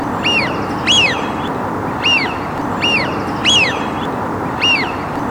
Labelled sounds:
Eurasian Wigeon (Mareca penelope)
- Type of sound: song
- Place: Ouderkerk aan de Amstel, Ouder-Amstel, North Holland, Netherlands
- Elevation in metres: -1
- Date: 2013-11-12 11:00